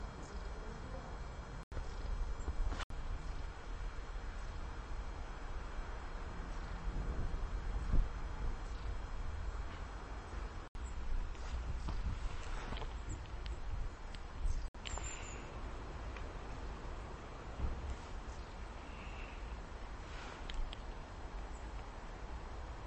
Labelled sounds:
Long-tailed Tit (Aegithalos caudatus)
- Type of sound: call
- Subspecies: caudatus
- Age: adult
- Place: Gmina Kęty (near Kęty), Powiat oświęcimski, Małopolskie, Poland
- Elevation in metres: 280
- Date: 2021-12-24 12:20
- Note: flock on Larix trees near blocks